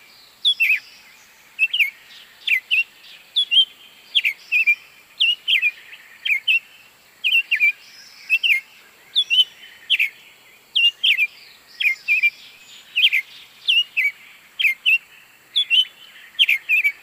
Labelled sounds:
Summer Tanager (Piranga rubra)
- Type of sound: song